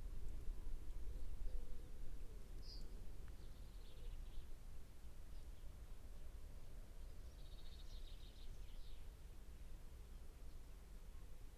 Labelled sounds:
Corn Bunting (Emberiza calandra)
- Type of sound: song